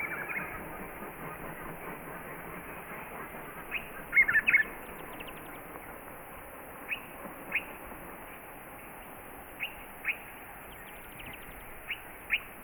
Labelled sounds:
Dark-capped Bulbul (Pycnonotus tricolor)